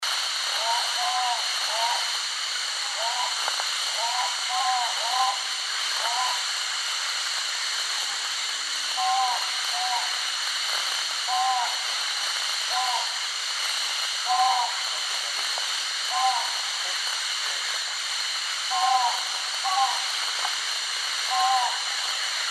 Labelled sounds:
Broad-billed Motmot (Electron platyrhynchum)
- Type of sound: song
- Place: Yasuni NP at Parakeet Lick, Orellana, Ecuador
- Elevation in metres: 250
- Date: 2009-07-03 10:30
- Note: Response to playback from two of four that were perched about 15m up near parakeet lick. At start is the tail end of a series of more rapidly-given notes, followed by a duet